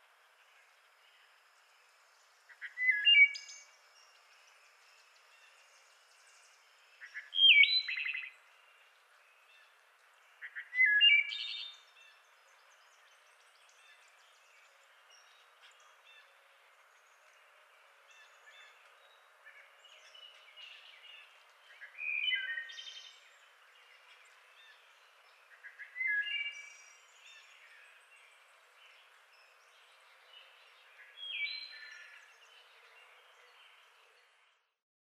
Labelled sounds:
Wood Thrush (Hylocichla mustelina)
- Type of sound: song